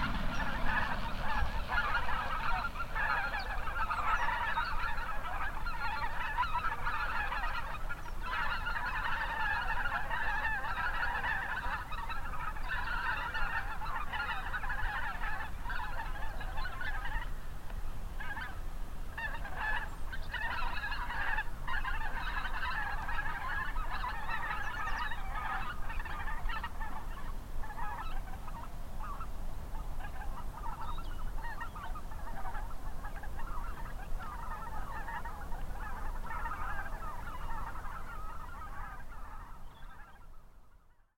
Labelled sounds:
Greater White-fronted Goose (Anser albifrons)
- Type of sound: call